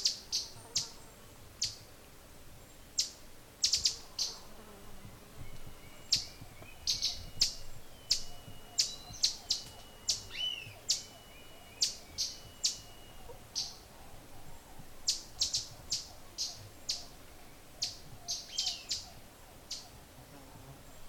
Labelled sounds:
Black-throated Antbird (Myrmophylax atrothorax)